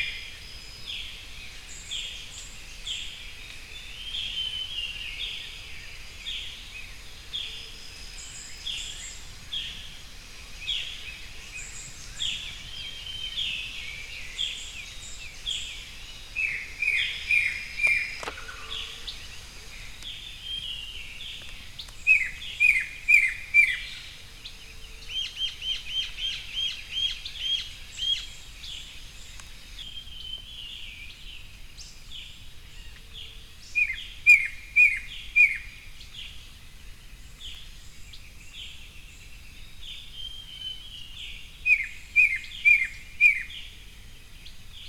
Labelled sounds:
Red-crowned Ant Tanager (Habia rubica)
- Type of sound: song